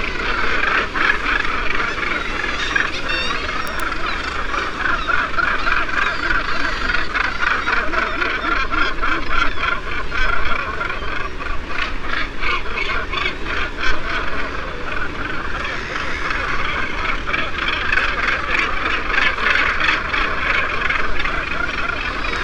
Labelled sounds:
Northern Gannet (Morus bassanus)